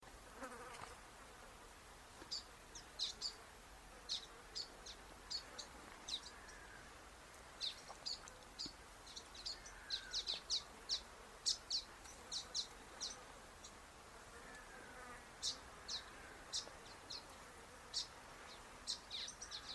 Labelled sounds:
Common Waxbill (Estrilda astrild)
- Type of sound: call
- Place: Margem do Rio Minho, Vila Nova de Cerveira, Viana do Castelo, Portugal
- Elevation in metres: 0
- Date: 2021-08-21 10:52